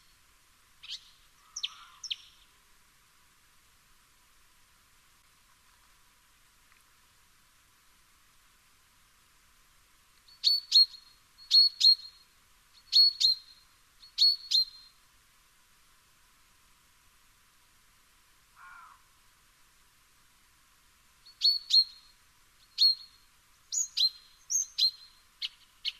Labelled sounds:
Blyth's Reed Warbler (Acrocephalus dumetorum)
- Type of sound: song